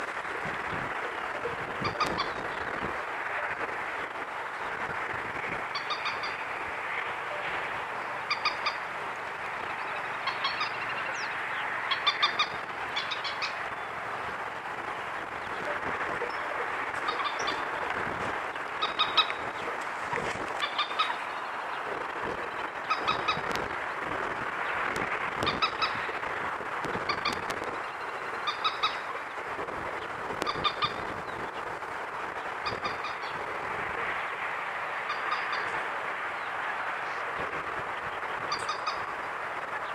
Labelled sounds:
Common Moorhen (Gallinula chloropus)
- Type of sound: call
- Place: Oberbipp, Wangen, Bern, Switzerland
- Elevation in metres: 460
- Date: 2015-04-19 08:20